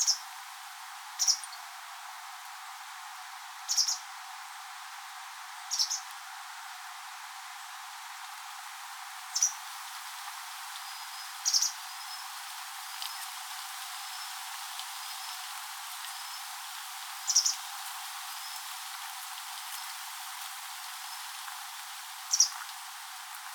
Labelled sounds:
White Wagtail (Motacilla alba)
- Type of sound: call